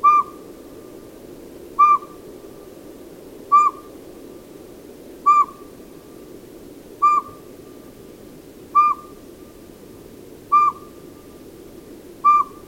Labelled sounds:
Northern Pygmy Owl (Glaucidium californicum)
- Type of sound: call